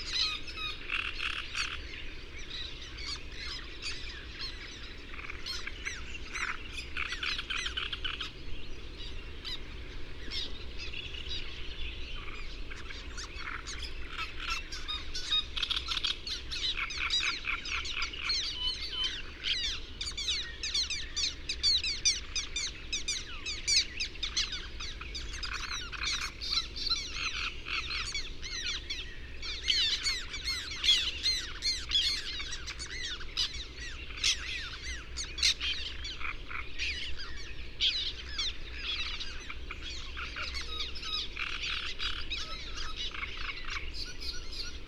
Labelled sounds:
Black Tern (Chlidonias niger)